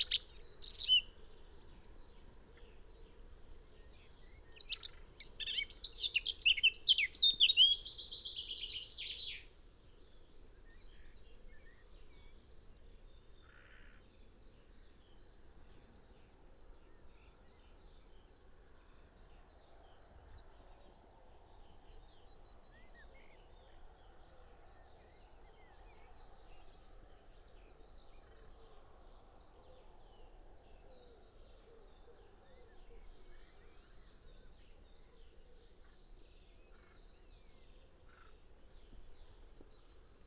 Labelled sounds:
Eurasian Blackcap (Sylvia atricapilla)
- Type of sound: song
- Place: Ryedale District (near Helperthorpe), North Yorkshire, England, United Kingdom
- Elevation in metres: 80
- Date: 2017-07-09 06:17